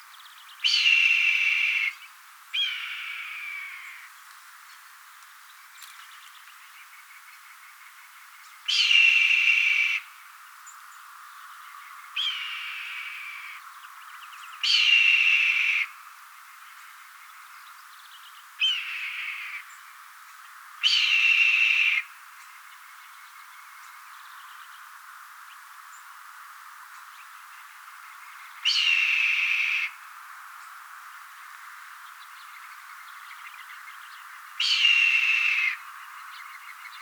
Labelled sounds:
Red-tailed Hawk (Buteo jamaicensis)
- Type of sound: call
- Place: Arvada, Jefferson County, Colorado, United States
- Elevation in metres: 1700
- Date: 2014-05-03 06:00
- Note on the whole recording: Two Red-tailed Hawks calling from cottonwood trees on a small, overgrown suburban farm near Ralston Creek. There was a nest but neither bird approached it nor were chicks seen. Frequencies below 1250 Hz filtered